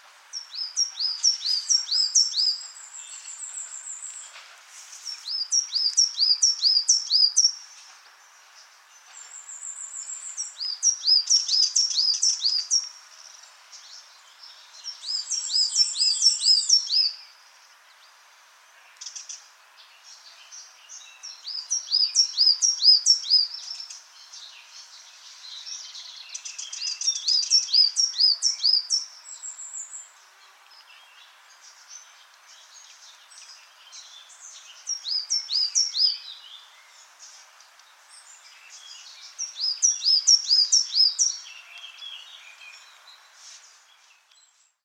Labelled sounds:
Coal Tit (Periparus ater)
- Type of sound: song